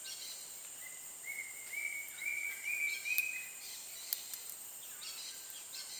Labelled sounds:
Bright-rumped Attila (Attila spadiceus)
- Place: Iñapari, Tahuamanu, Madre de Dios, Peru
- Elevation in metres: 380
- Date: 2019-06-16 06:00
- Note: There is a clear foreground species and a background species. More interested in the foreground more melodic species